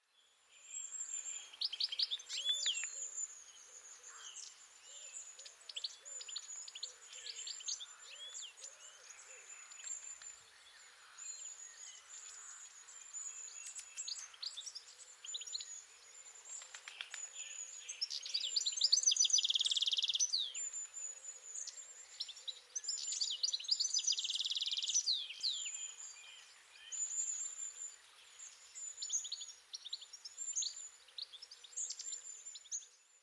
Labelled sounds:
European Goldfinch (Carduelis carduelis)
- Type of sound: call, song
- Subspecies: britannica
- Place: Saxlingham Nethergate, Norfolk, England, United Kingdom
- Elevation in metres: 30
- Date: 2016-07-14 18:00